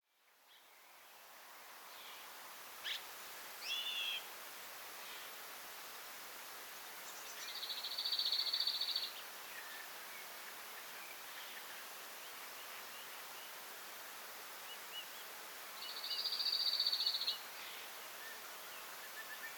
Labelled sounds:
Cirl Bunting (Emberiza cirlus)
- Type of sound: song
- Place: Valle del Guadiato (near Villaviciosa de Córdoba), Córdoba, Andalucía, Spain
- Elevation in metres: 320
- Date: 2022-05-27